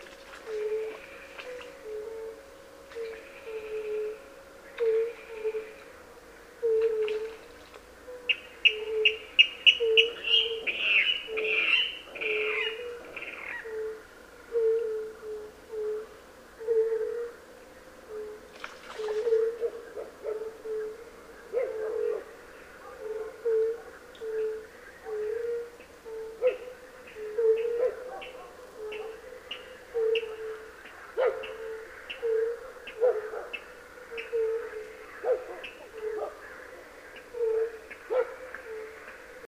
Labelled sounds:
Water Rail (Rallus aquaticus)
- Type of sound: call